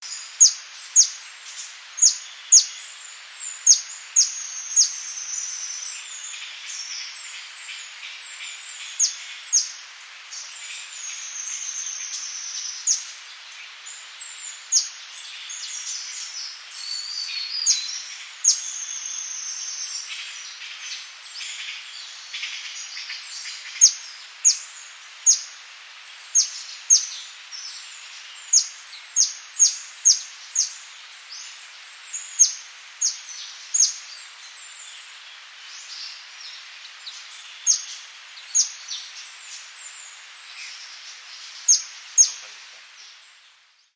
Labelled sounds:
Yellow-bellied Fantail (Chelidorhynx hypoxanthus)
- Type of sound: call
- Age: adult
- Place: Gaoligongshan National Nature Reserve, China
- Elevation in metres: 1800
- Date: 2019-12-31 13:00